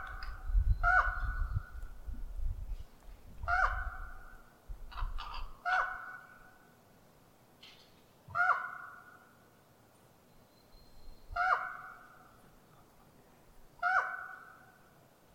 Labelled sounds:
Northern Raven (Corvus corax)
- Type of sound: call